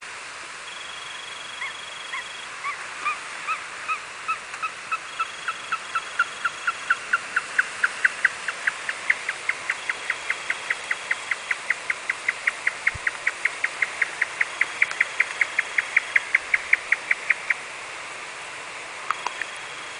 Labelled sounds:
Marsh Tapaculo (Scytalopus iraiensis)
- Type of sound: song
- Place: Campo Belo do Sul, Santa Catarina, Brazil
- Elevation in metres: 900
- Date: 2012-09-04 17:14